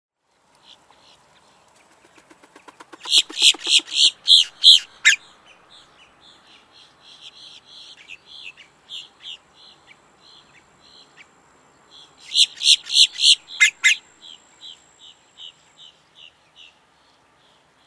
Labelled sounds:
Boat-tailed Grackle (Quiscalus major)
- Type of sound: song
- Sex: male
- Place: Viera Wetlands, Florida, United States
- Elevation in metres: 10
- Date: 2014-03-20 11:29